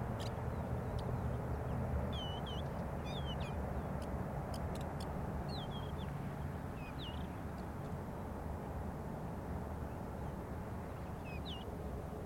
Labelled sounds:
Desert Wheatear (Oenanthe deserti)